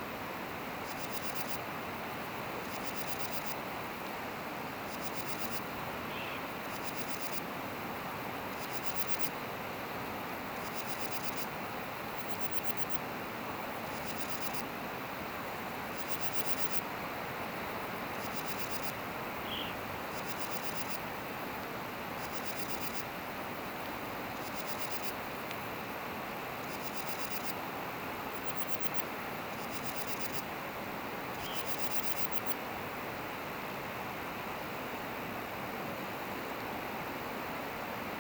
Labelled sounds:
Dunlin (Calidris alpina)